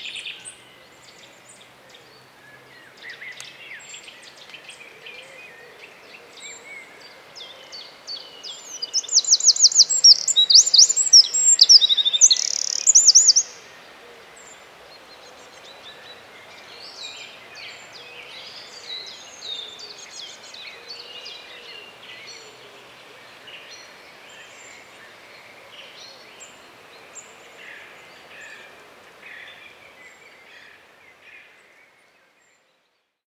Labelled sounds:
Eurasian Wren (Troglodytes troglodytes)
- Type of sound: song